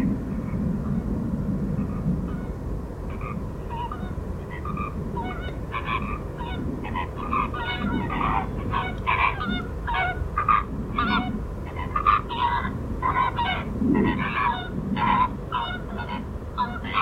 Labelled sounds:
Greater Flamingo (Phoenicopterus roseus)
- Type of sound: nocturnal flight call